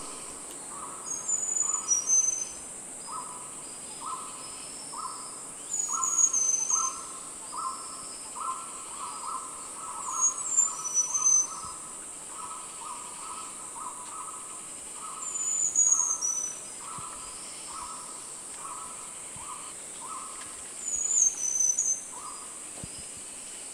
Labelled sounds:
Small Niltava (Niltava macgrigoriae)
- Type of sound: song
- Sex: male
- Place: KM38 Roadside, Doi Inthanon National Park, Thailand
- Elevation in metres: 1700
- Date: 2014-03-04 10:00
- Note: One male in lower storey in small trees, along side of the road opposite 1665m marker at km 37.5